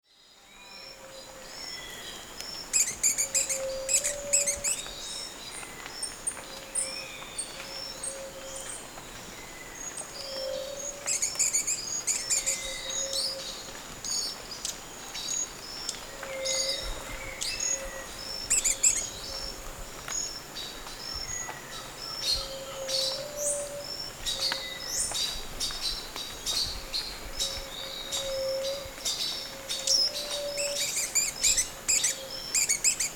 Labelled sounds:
White-chested Emerald (Chrysuronia brevirostris)
- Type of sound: song
- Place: Awala-Yalimapo, Coswine, French Guiana
- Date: 2010-11-01